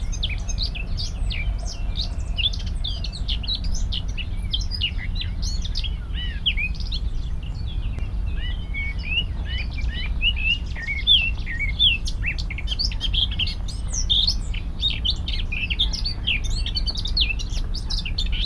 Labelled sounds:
Eurasian Blackcap (Sylvia atricapilla)
- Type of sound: song
- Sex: male
- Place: Nago-torbole (near Torbole), Provincia autonoma di Trento, Trentino-Alto Adige, Italy
- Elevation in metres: 60
- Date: 2022-05-22 10:30